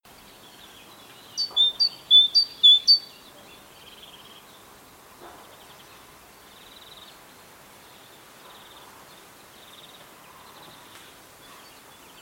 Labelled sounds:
Great Tit (Parus major)
- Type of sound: subsong
- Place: Geel, Antwerpen, Vlaanderen, Belgium
- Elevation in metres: 20
- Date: 2020-04-04 15:00